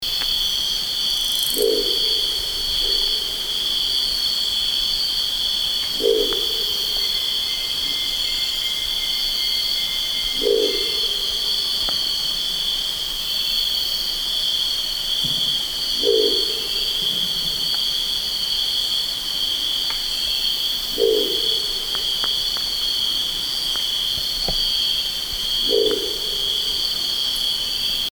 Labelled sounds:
Crested Owl (Lophostrix cristata)
- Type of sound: song
- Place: Soberania, Filadelfia, Manuripi, Departamento de Pando, Bolivia
- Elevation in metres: 300
- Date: 2019-08-25 05:39
- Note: The most heard large owl in Pando